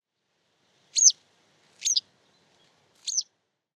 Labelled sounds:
Citrine Wagtail (Motacilla citreola)
- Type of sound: flight call
- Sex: male
- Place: Storavan, Stöcke, Umeå Municipality, Västerbottens län, Sweden
- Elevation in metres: 10
- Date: 2023-05-29 12:00